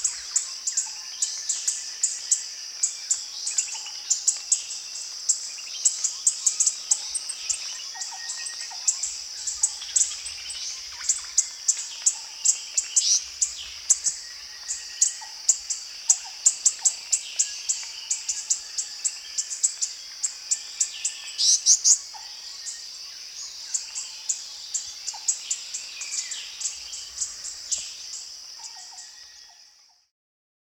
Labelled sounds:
Orange-bellied Flowerpecker (Dicaeum trigonostigma)